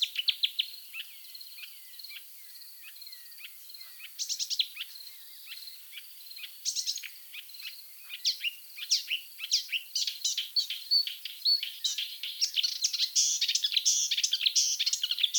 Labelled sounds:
Marsh Warbler (Acrocephalus palustris)
- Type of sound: song